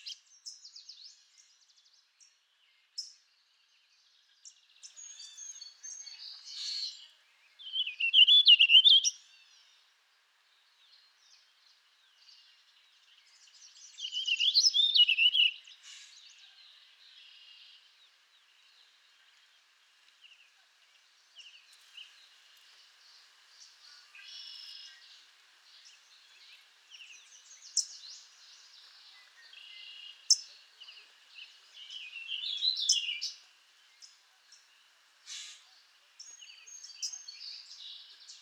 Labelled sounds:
Prothonotary Warbler (Protonotaria citrea)